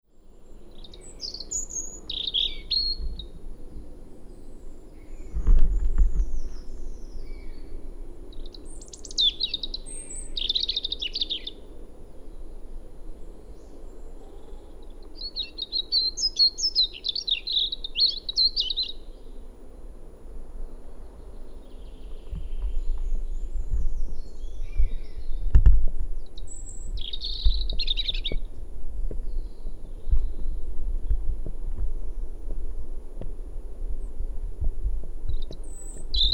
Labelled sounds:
European Robin (Erithacus rubecula)
- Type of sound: song
- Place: Linå Vesterskov, Laven, Silkeborg Municipality, Central Denmark Region, Denmark
- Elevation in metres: 60
- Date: 2009-04-09 09:30